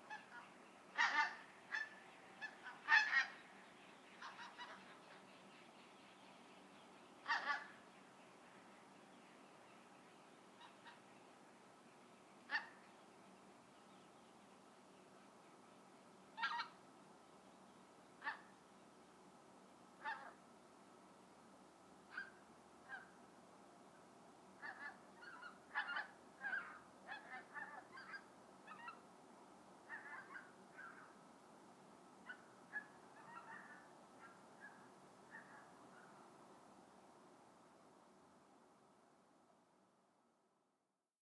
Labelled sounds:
Greater White-fronted Goose (Anser albifrons)